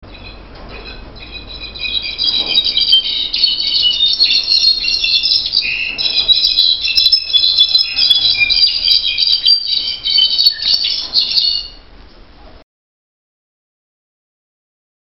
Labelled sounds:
Brown-backed Solitaire (Myadestes occidentalis)
- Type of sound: song
- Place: San Pedro Sacatepequez San Marcos Guatemala, Guatemala
- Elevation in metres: 4
- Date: 2012-06-01 00:14
- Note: Guardabarranco